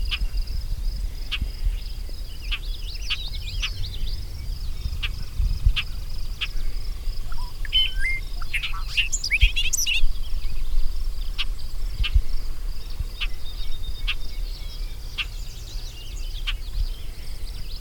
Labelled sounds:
Bobolink (Dolichonyx oryzivorus)
- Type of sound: call, song
- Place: Michigan, Waterloo SRA, United States
- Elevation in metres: 250
- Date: 2008-06-13
- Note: Male, score for call